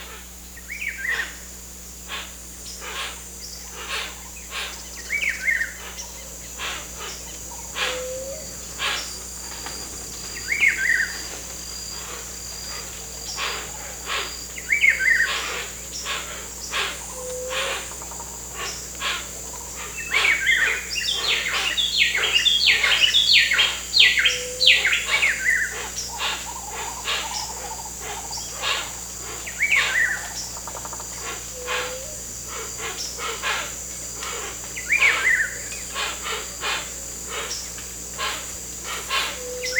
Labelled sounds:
Rufous-browed Peppershrike (Cyclarhis gujanensis)
- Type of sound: song
- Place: Finca La Bretaña, Vereda Guaracuara, San Luis de Palenque, Casanare, Colombia
- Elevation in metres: 190
- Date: 2012-07-06 09:30
- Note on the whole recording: Bosque galeria.Reference:OHMJPLAA315